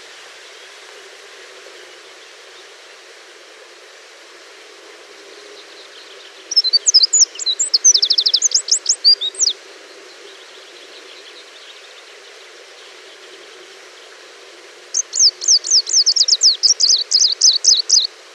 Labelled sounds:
Greenish Warbler (Phylloscopus trochiloides)